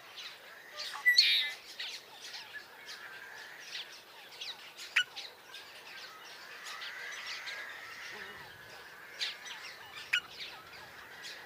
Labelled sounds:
Great-tailed Grackle (Quiscalus mexicanus)